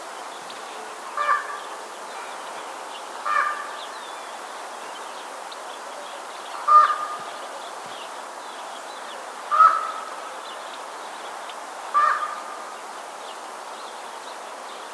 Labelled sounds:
Purple Finch (Haemorhous purpureus)